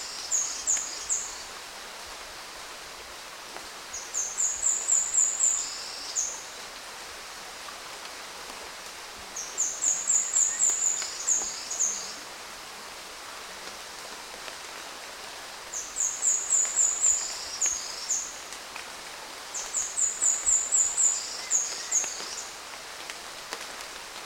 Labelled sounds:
Speckled Spinetail (Cranioleuca gutturata)
- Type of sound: song